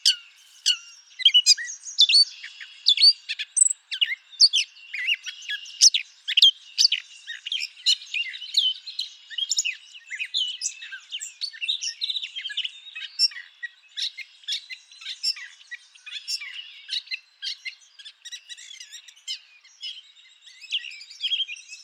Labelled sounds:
Grey Catbird (Dumetella carolinensis)